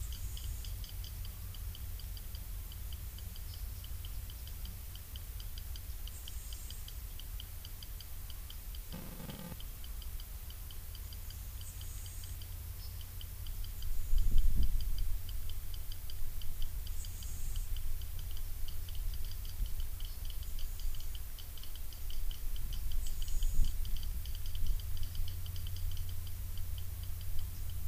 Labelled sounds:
Yellow Rail (Coturnicops noveboracensis)
- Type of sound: song